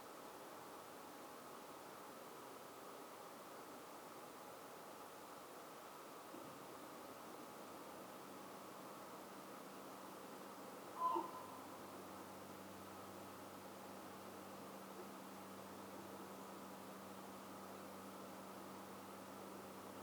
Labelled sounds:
Eurasian Bittern (Botaurus stellaris)
- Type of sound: nocturnal flight call